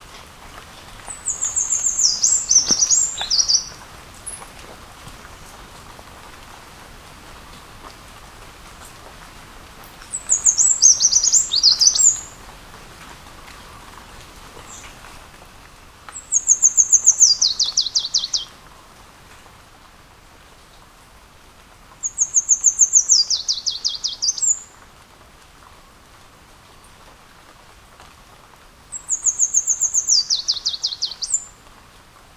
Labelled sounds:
Choco Vireo (Vireo masteri)
- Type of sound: song
- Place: Mashpi Road, Pichincha, Ecuador
- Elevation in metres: 1100
- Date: 2010-06-14 13:30
- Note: In response to playback; 5 consecutive songs. First record at Mashpi, prov. Pichincha, extending species range c. 85 km southward